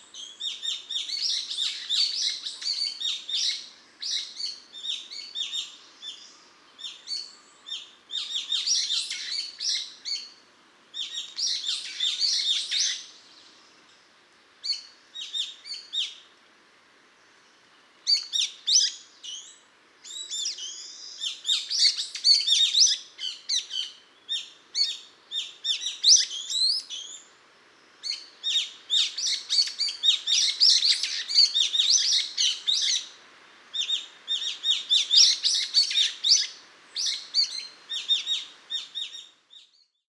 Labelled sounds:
Brown-eared Bulbul (Hypsipetes amaurotis)
- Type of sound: call